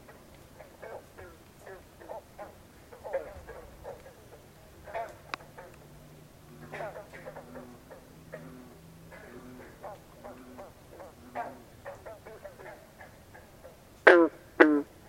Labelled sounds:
Bronze Frog (Aquarana clamitans)
- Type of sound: advertisement call